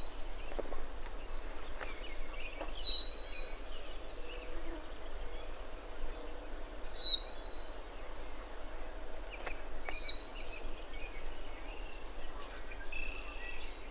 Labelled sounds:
Red-winged Blackbird (Agelaius phoeniceus)